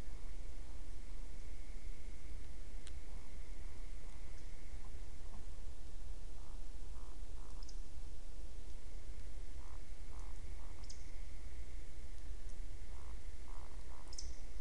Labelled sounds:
Eurasian Woodcock (Scolopax rusticola)